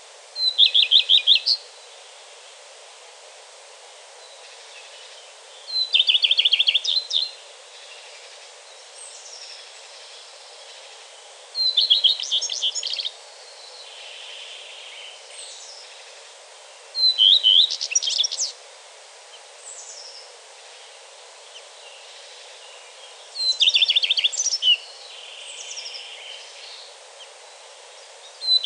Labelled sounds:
Common Redstart (Phoenicurus phoenicurus)
- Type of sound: song